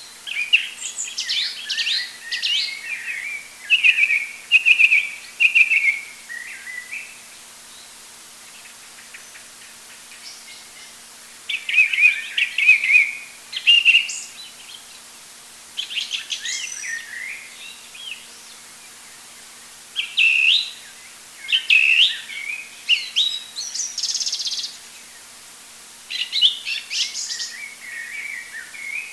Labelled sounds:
Song Thrush (Turdus philomelos)
- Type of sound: song